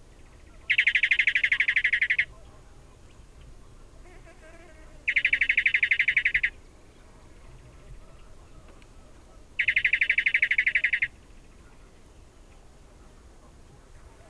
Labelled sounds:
Mangrove Vireo (Vireo pallens)
- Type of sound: call